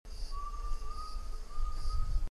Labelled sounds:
Undulated Tinamou (Crypturellus undulatus)
- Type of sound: Single call
- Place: Mbaracayú, Canindeyu, Paraguay
- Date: 2008-10-23